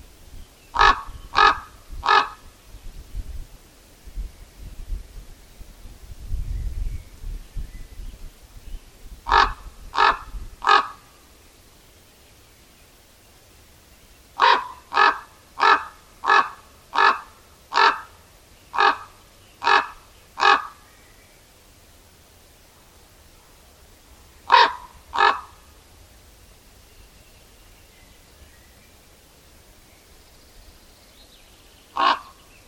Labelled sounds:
Northern Raven (Corvus corax)
- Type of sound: call